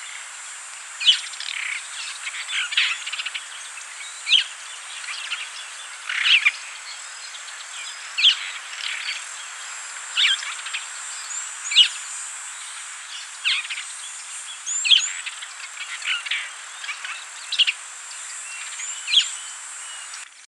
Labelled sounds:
Swahili Sparrow (Passer suahelicus)
- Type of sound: call